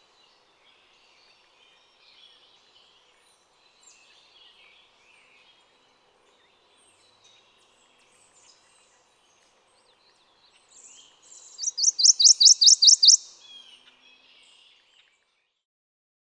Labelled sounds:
Prothonotary Warbler (Protonotaria citrea)